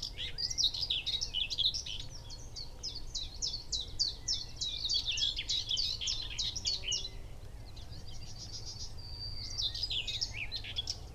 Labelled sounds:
Common Chiffchaff (Phylloscopus collybita)